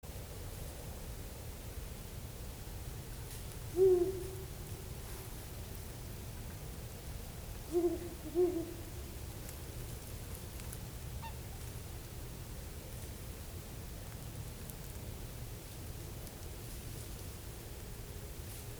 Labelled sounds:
Ural Owl (Strix uralensis)
- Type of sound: song
- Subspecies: uralensis
- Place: Burunduki, Krasnoarmeysky District, Chuvashia, Russian Federation
- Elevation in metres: 150
- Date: 2014-04-22 00:00